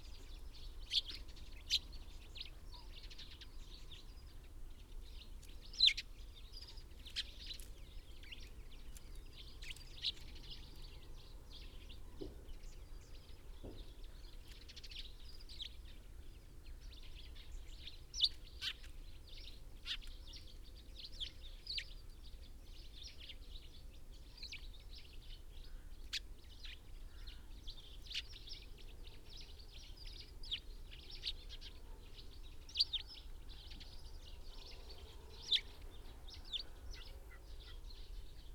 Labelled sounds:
Eurasian Tree Sparrow (Passer montanus)
- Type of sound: call